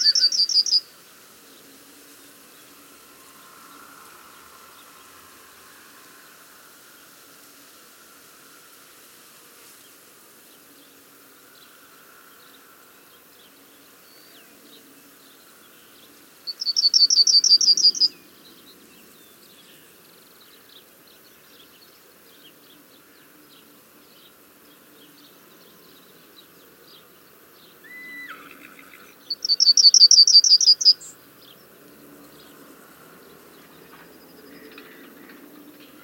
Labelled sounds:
Yellowhammer (Emberiza citrinella)